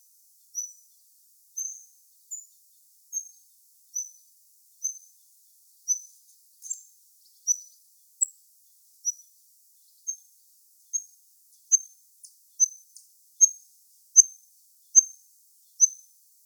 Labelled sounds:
Blue-throated Mountaingem (Lampornis clemenciae)
- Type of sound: song